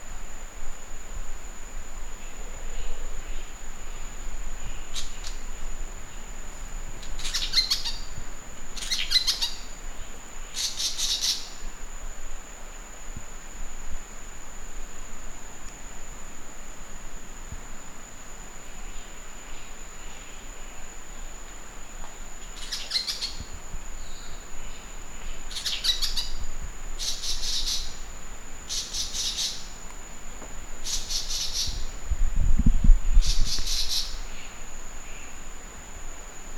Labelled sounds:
Rarotonga Monarch (Pomarea dimidiata)